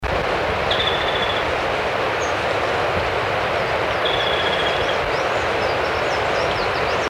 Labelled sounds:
Chusquea Tapaculo (Scytalopus parkeri)
- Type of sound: call
- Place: Zamora-Chinchipe: Quebrada Calderón, upper Río Isimanchi, Cordillera Las Lagunillas, Ecuador
- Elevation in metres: 3300
- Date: 1996-02-18 06:35
- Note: Tape ref. CXXXB 157-157